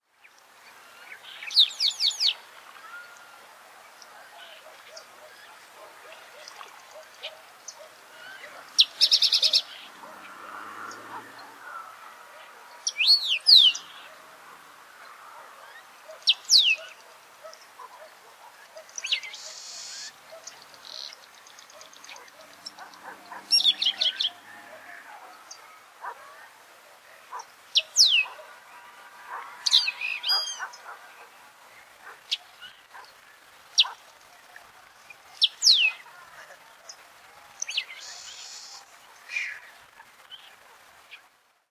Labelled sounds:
Yellow-winged Blackbird (Agelasticus thilius)
- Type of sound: call, song
- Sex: male
- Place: Ciudad de Puno, Peru
- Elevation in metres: 3812
- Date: 2013-09-25 17:14